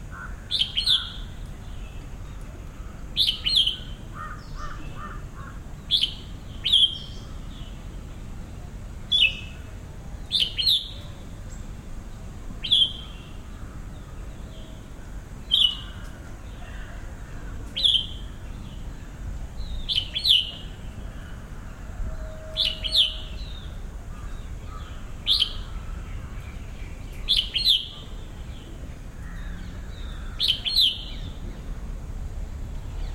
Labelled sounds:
Red-whiskered Bulbul (Pycnonotus jocosus)
- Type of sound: call